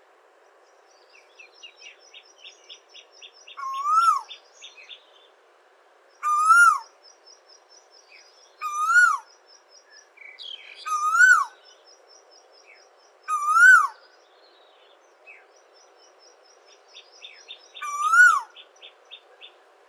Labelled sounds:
Asian Koel (Eudynamys scolopaceus)
- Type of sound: song